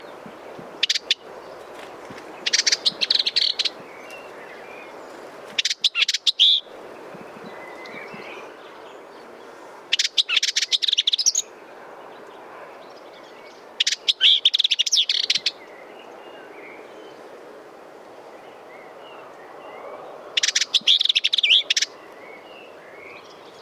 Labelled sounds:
Rüppell's Warbler (Curruca ruppeli)
- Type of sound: song
- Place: Lesbos Prefecture, North Aegean, Egeo, Greece
- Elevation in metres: 40
- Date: 2014-04-18 11:00